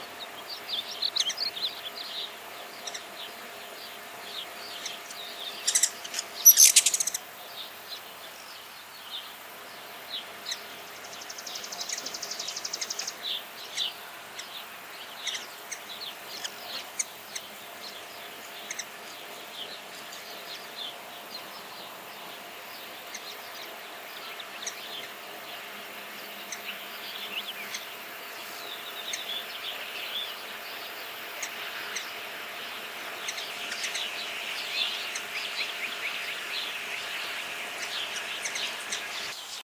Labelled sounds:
Black-chinned Hummingbird (Archilochus alexandri)
- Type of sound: call